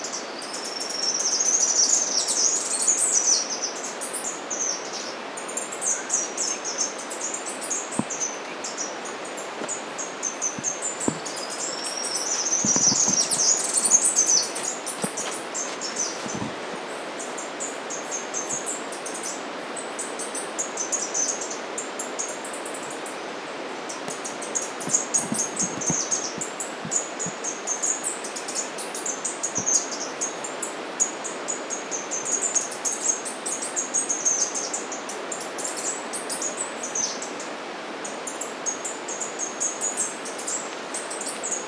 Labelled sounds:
Three-striped Warbler (Basileuterus tristriatus)